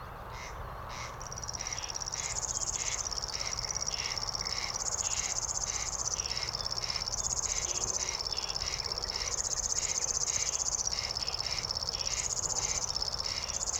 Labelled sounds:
River Warbler (Locustella fluviatilis)
- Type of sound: song
- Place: Fågelmärkningen Gävle, Gävleborgs län, Sweden
- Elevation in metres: 0
- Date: 2021-06-03 06:30